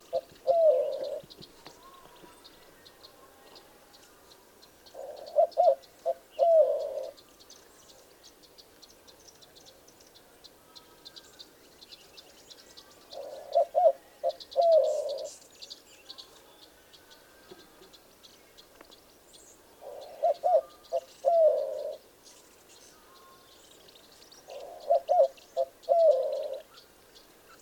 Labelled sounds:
White-winged Dove (Zenaida asiatica)
- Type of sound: song
- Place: San Pablo Etla, San Pablo Etla, Oaxaca, Mexico
- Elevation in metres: 1700
- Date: 2020-12-26 08:30